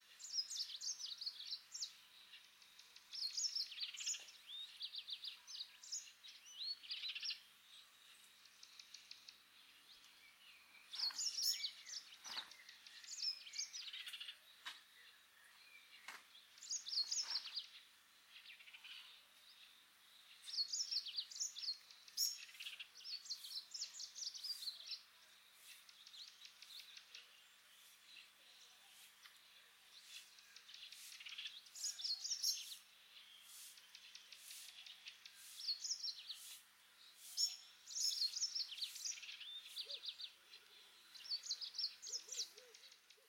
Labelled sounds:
Yellow-fronted Canary (Crithagra mozambica)
- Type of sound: song
- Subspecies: caniceps
- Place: Lac Rose, Rufisque, Senegal
- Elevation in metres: 2
- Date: 2015-08-09 12:30